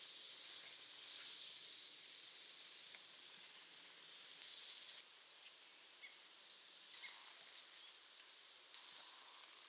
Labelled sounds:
Redwing (Turdus iliacus)
- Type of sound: call
- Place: Hermeray, Yvelines, Île-de-France, France
- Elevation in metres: 160
- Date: 2020-02-21 17:00